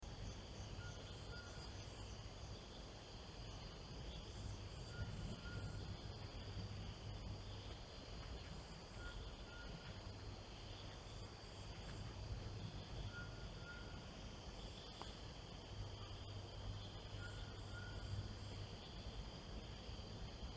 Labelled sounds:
Mountain Scops Owl (Otus spilocephalus)
- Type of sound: call
- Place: Khao Yai National Park, Nakhon Ratchasima, Thailand
- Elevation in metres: 750
- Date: 2018-07-15 18:54